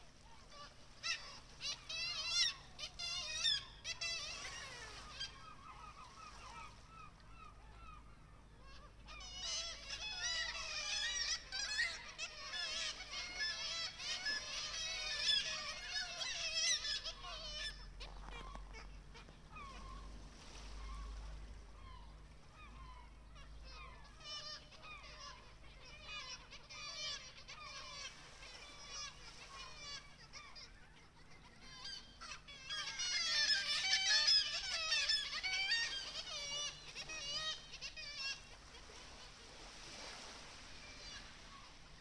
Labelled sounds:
Black-legged Kittiwake (Rissa tridactyla)
- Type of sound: call
- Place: Vardø, Troms og Finnmark, Norway
- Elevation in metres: 0
- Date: 2023-02-25 15:00